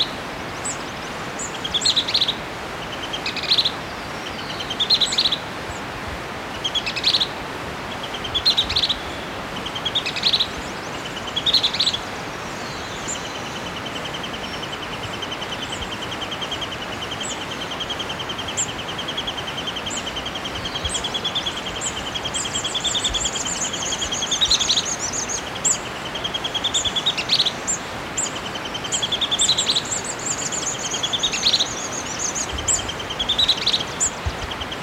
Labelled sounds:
Mouse-colored Tyrannulet (Phaeomyias murina)
- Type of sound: dawn song